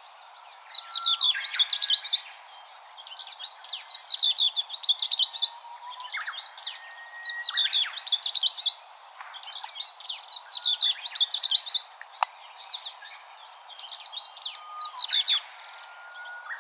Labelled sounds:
Long-tailed Rosefinch (Carpodacus sibiricus)